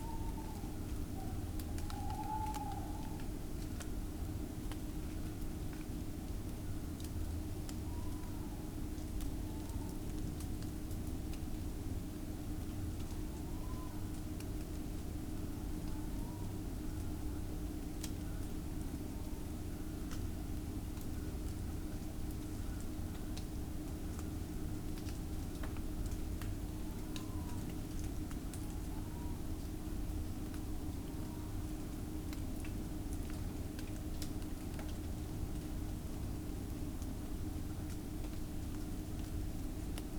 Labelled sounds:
Tawny Owl (Strix aluco)
- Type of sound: call